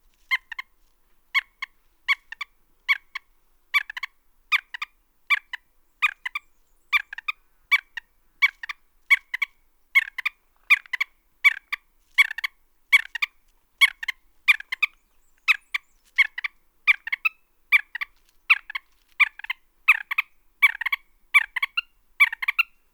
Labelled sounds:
Junin Tapaculo (Scytalopus gettyae)
- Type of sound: call